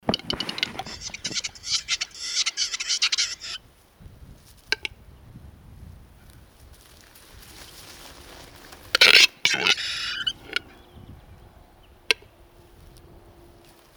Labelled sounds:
Western Capercaillie (Tetrao urogallus)
- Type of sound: song
- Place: Great Britain (near Dunphail), Moray, Scotland, United Kingdom
- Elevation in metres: 160
- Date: 2019-05-12 10:30